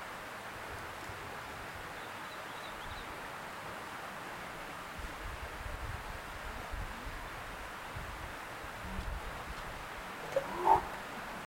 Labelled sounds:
Northern Raven (Corvus corax)
- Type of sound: call